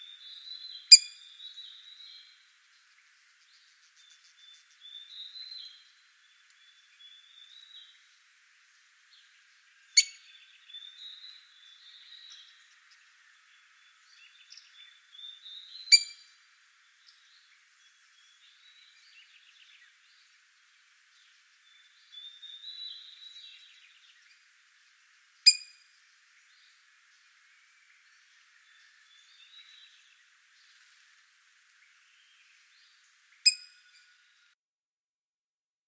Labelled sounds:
Golden Grosbeak (Pheucticus chrysogaster)
- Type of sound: call
- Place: Vilcabamba, Loja, Ecuador
- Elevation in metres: 1600
- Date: 2014-12-12 10:00